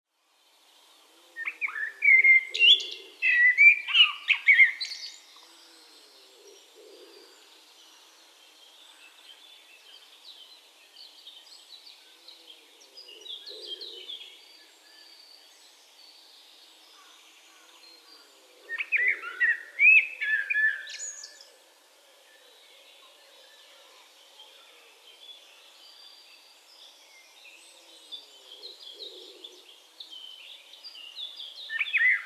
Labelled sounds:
Common Blackbird (Turdus merula)
- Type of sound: song
- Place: Tartu, Tartumaa, Estonia
- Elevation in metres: 70
- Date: 2017-05-28 07:34
- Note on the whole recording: Recorded from webcam Buzzard (Hiireviu), Tartu, Tartumaa, Estonia